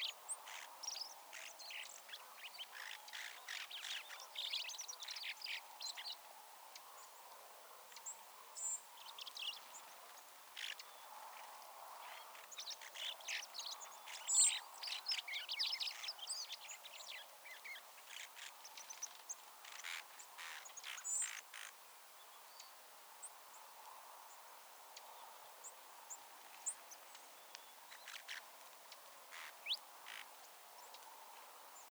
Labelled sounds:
Lark Sparrow (Chondestes grammacus)
- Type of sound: song